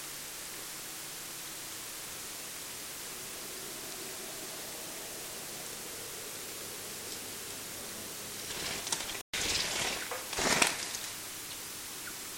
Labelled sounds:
Hazel Grouse (Tetrastes bonasia)
- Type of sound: call